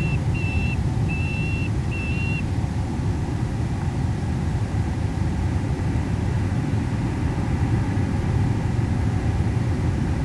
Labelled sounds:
Peregrine Falcon (Falco peregrinus)
- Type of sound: flight call